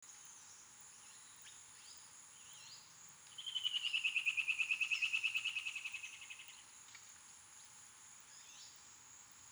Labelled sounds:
Point-tailed Palmcreeper (Berlepschia rikeri)
- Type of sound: song
- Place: Mâncio Lima, Mâncio Lima, Acre, Brazil
- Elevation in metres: 200
- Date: 2021-10-02 10:00